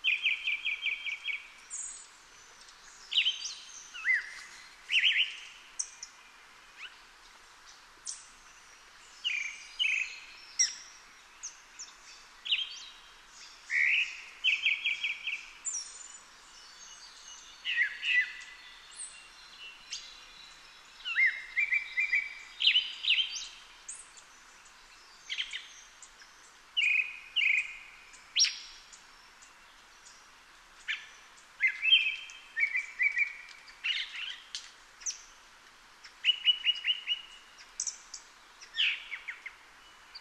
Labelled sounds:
Black Thrush (Turdus infuscatus)
- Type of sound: song